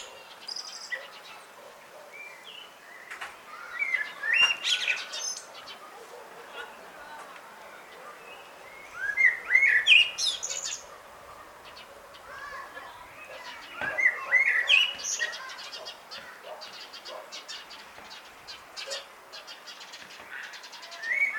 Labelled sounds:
Common Blackbird (Turdus merula)
- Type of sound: song